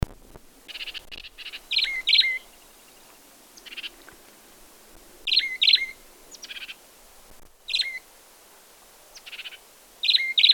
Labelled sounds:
Juniper Titmouse (Baeolophus ridgwayi)
- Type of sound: song
- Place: Mojave National Preserve, San Bernardino County, California, United States
- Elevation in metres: 1400
- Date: 1999-04-25 11:54